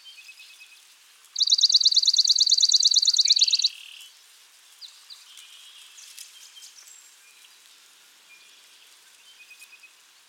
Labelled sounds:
Swamp Sparrow (Melospiza georgiana)
- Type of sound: song